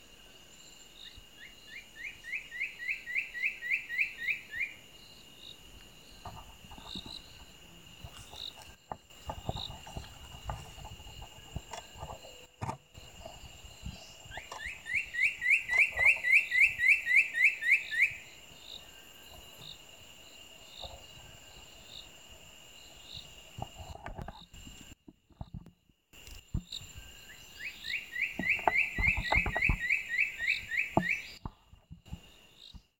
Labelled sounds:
Cocoa Woodcreeper (Xiphorhynchus susurrans)
- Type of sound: song
- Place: Bahía Drake, Provincia de Puntarenas, Costa Rica
- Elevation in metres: 20
- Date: 2020-01-19 16:30